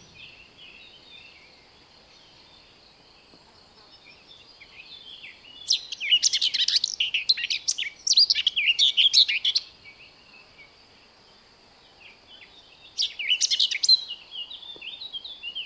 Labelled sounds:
Common Whitethroat (Curruca communis)